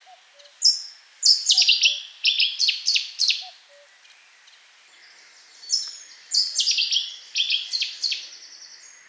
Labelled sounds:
Cetti's Warbler (Cettia cetti)
- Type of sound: song
- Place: Hensies, Hainaut, Région wallonne, Belgium
- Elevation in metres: 20
- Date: 2015-05-21 18:30